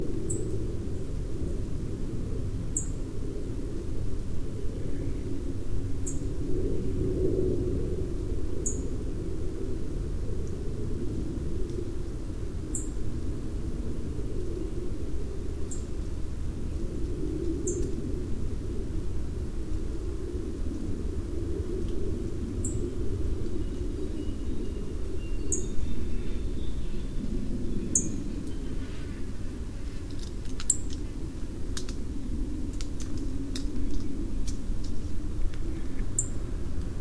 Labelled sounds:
Slate-throated Whitestart (Myioborus miniatus)
- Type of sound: call
- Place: Contadero, Mexico City, Mexico
- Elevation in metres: 2700
- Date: 2013-10-09 09:30